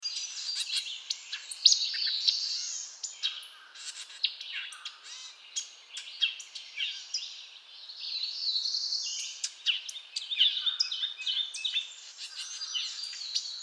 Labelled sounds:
White-eyed Vireo (Vireo griseus)
- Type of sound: song
- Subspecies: griseus
- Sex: male
- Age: adult
- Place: Pulltite Campground, Ozark National Scenic Riverways, Missouri, United States
- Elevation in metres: 240
- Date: 2023-05-22 08:43
- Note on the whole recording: 4-8 m up, giving some varied and complex song, more typical song increasingly toward the end